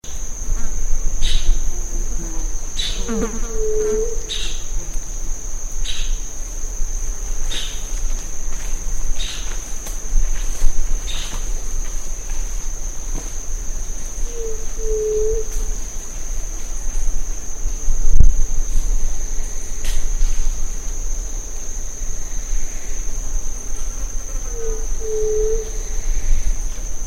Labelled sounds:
White-tipped Dove (Leptotila verreauxi)
- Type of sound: song
- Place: Estação Ecológica Mata Preta, Abelardo Luz, Santa Catarina, Brazil
- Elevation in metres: 950
- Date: 2014-02-03 10:00